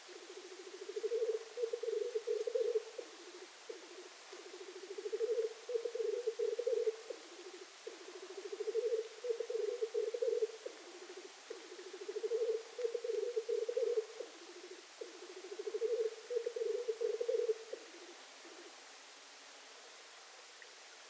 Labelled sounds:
Black Grouse (Lyrurus tetrix)